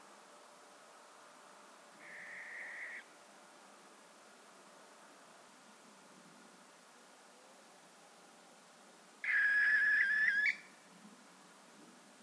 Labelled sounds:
Western Barn Owl (Tyto alba)
- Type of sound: call
- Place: Kortrijk, West Flanders, Flanders, Belgium
- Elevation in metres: 50
- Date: 2015-07-23 23:50